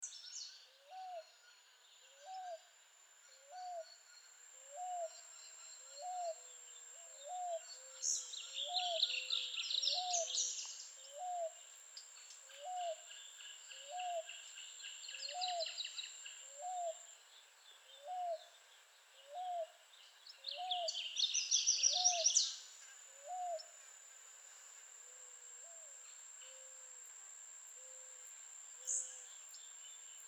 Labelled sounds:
Common Ground Dove (Columbina passerina)
- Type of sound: song
- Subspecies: pallescens
- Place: San Bernardino National Wildlife Refuge, Cochise County, Arizona, United States
- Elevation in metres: 1100
- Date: 2022-08-29 07:02